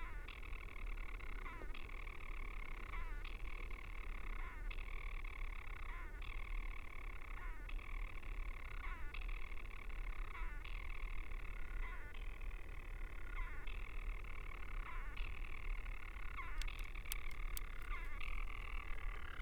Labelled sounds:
European Storm Petrel (Hydrobates pelagicus)
- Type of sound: song